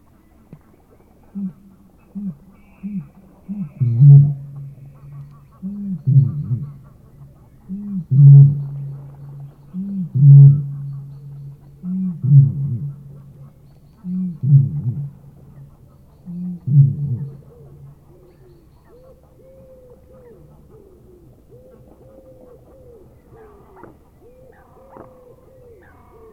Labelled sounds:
Eurasian Bittern (Botaurus stellaris)
- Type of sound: song